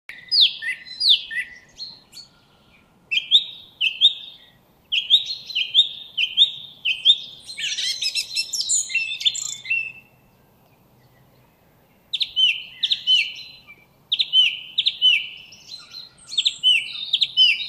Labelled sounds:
Song Thrush (Turdus philomelos)
- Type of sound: song
- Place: Oder-Spree (near Spreenhagen), Brandenburg, Germany
- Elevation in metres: 40
- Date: 2018-04-08 06:10